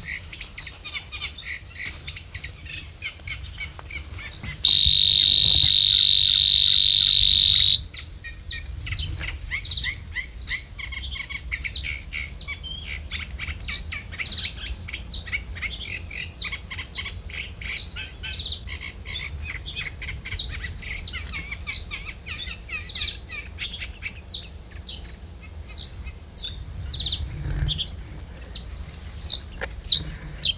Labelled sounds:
Savi's Warbler (Locustella luscinioides)
- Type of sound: song